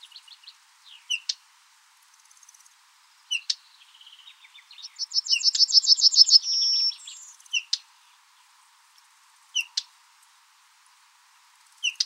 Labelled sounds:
Whinchat (Saxicola rubetra)
- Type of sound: call